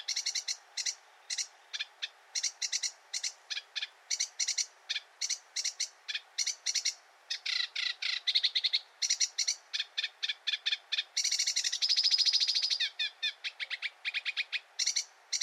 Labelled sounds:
Sedge Warbler (Acrocephalus schoenobaenus)
- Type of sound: song